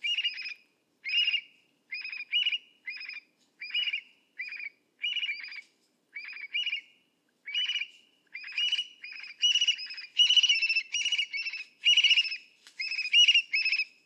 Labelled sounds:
Eurasian Stone-curlew (Burhinus oedicnemus)